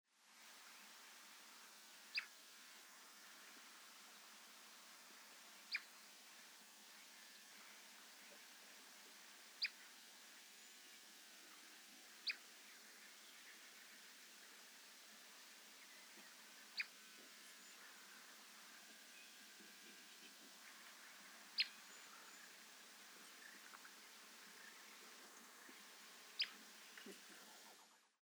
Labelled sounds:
Little Bee-eater (Merops pusillus)
- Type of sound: call
- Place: Ruaha National Park, Iringa, Tanzania
- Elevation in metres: 800
- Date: 2011-11-01 06:30
- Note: One adult calling from a low branch overlooking the river